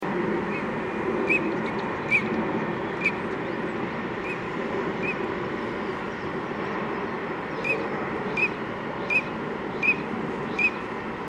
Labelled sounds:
Eurasian Teal (Anas crecca)
- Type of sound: call
- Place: London Borough of Tower Hamlets (near London), Greater London, England, United Kingdom
- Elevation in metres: 0
- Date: 2019-01-04 11:30